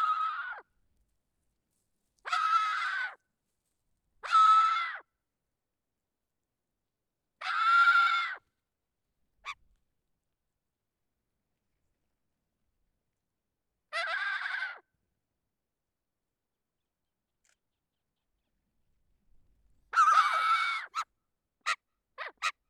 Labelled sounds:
Brown Skua (Stercorarius antarcticus)